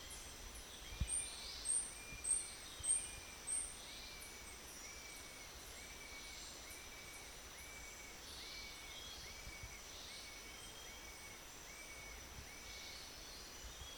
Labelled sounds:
Rufous Mourner (Rhytipterna holerythra)
- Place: TCU Research Station, Costa Rica
- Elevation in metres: 650
- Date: 2011-03-17 06:00